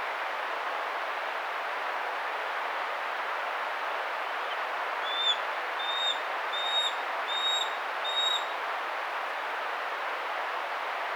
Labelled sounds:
Harris's Hawk (Parabuteo unicinctus)